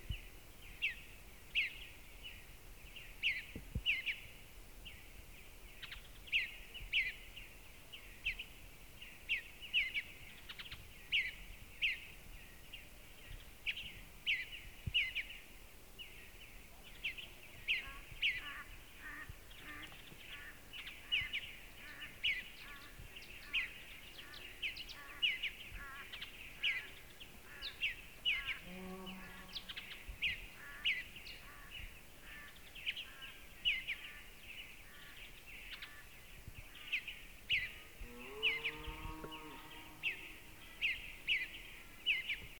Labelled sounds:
Western Bluebird (Sialia mexicana)